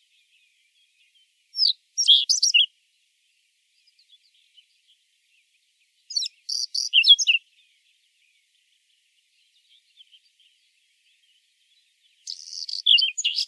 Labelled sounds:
Whinchat (Saxicola rubetra)
- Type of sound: song